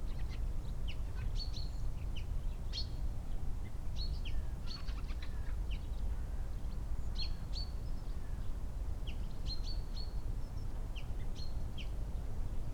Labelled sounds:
Redwing (Turdus iliacus)